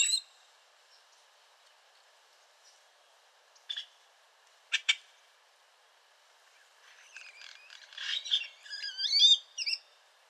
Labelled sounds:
Great-tailed Grackle (Quiscalus mexicanus)